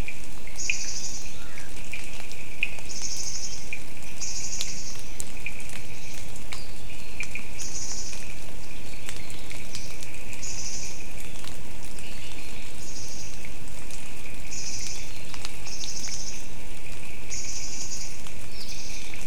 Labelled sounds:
Black-and-orange Flycatcher (Ficedula nigrorufa)
- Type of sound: call